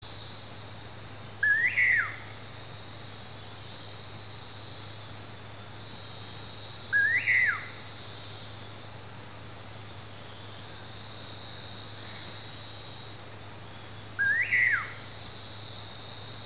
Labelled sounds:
Pauraque (Nyctidromus albicollis)
- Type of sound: call
- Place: Río Santiago Nature Resort, Masica, Atlántida, Honduras
- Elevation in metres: 160
- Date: 2017-01-05 06:00